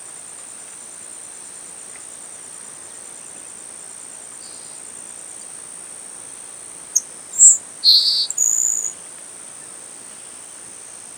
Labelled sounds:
Grassland Sparrow (Ammodramus humeralis)
- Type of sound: song